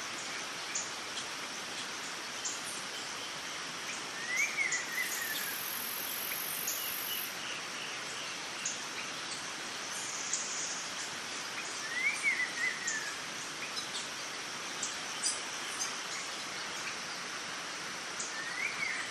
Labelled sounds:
Slate-colored Grosbeak (Saltator grossus)
- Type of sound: song